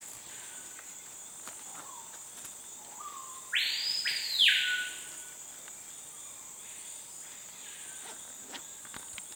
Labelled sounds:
Screaming Piha (Lipaugus vociferans)
- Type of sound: song
- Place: San José de Payamino, Loreto, Orellana, Ecuador
- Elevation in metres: 300
- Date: 2019-05-02 15:00